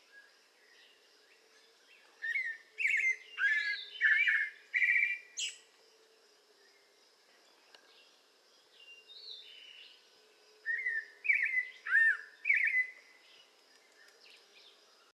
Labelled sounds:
Rufous-backed Thrush (Turdus rufopalliatus)
- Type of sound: song